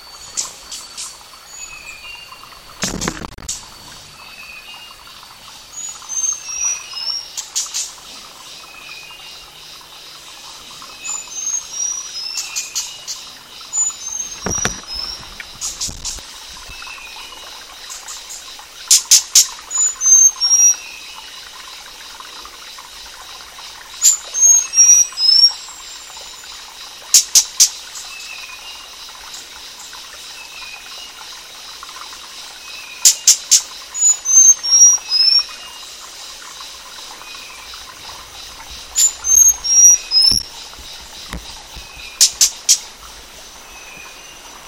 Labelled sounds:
Rufous-browed Flycatcher (Anthipes solitaris)